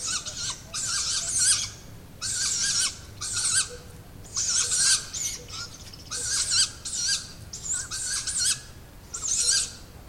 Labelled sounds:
Tawny Owl (Strix aluco)
- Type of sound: begging call